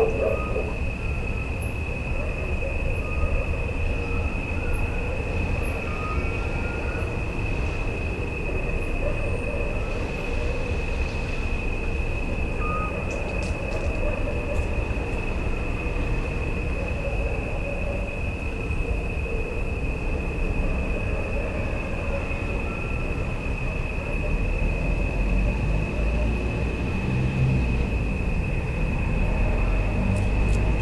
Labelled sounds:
Eurasian Scops Owl (Otus scops)
- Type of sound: song